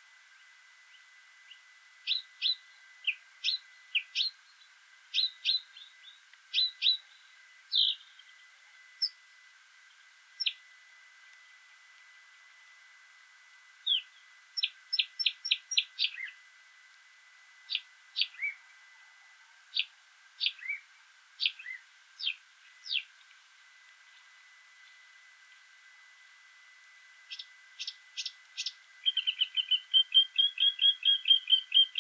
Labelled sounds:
Marsh Warbler (Acrocephalus palustris)
- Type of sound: song